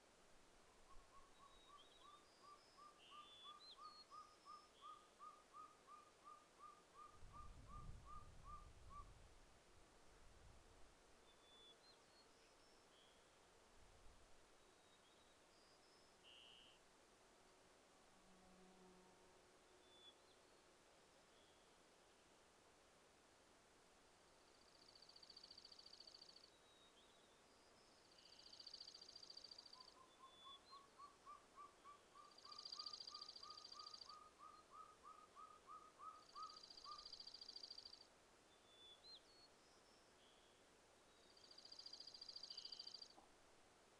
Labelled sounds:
Golden Eagle (Aquila chrysaetos)
- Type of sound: call
- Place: Haines Junction, Yukon, Canada
- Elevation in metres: 1400
- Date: 2021-06-29 08:30